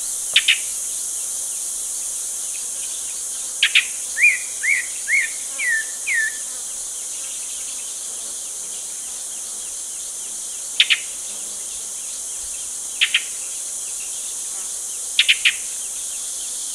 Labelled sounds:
Long-billed Bernieria (Bernieria madagascariensis)
- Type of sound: song